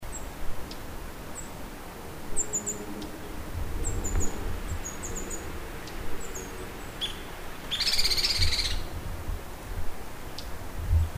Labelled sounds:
Striped Woodpecker (Veniliornis lignarius)
- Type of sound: song
- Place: Refugio Neumeyer, Valle Challhuaco, Bariloche, Rio Negro, Argentina
- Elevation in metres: 50
- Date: 2012-03-24